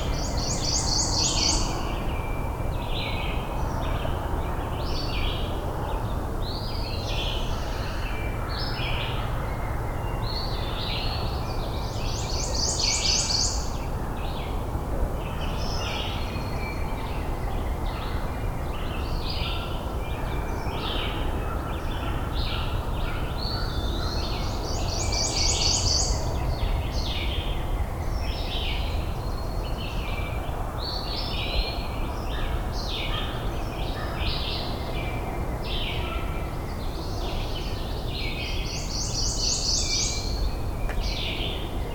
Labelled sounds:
Prothonotary Warbler (Protonotaria citrea)
- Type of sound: song